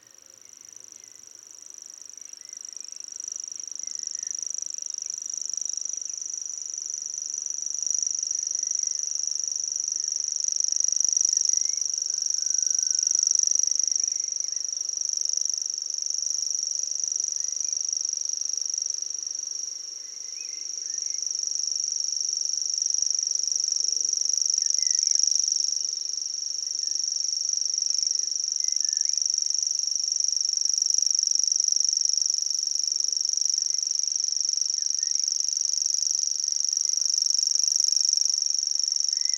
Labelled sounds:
Common Grasshopper Warbler (Locustella naevia)
- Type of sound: song